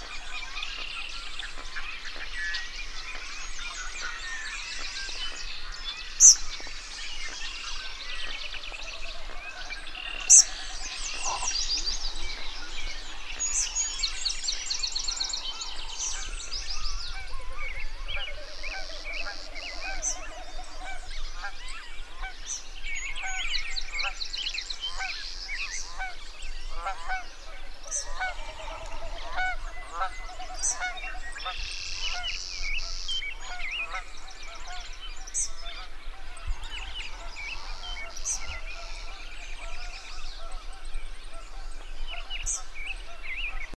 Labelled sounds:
Eastern Kingbird (Tyrannus tyrannus)